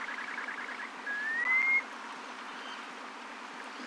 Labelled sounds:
Piping Plover (Charadrius melodus)
- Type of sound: call
- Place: Plymouth Beach, Plymouth, Plymouth County, Massachusetts, United States
- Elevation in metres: 0
- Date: 2010-07-21
- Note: Call given by an adult chasing another adult, a common aggressive interaction call